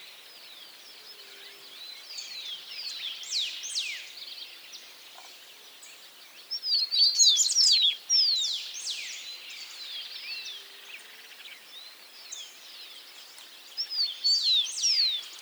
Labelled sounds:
Double-collared Seedeater (Sporophila caerulescens)
- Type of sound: song